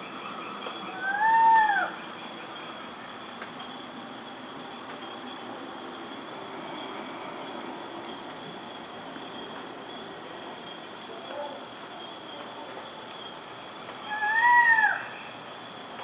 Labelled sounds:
Mottled Owl (Strix virgata)
- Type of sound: call